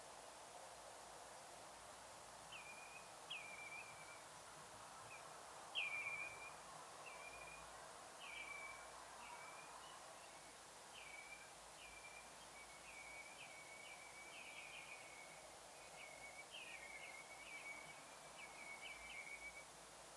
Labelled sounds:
Common Redshank (Tringa totanus)
- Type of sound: nocturnal flight call
- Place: Great Britain (near Ulverston), Cumbria, England, United Kingdom
- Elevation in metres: 20
- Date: 2021-04-17 01:32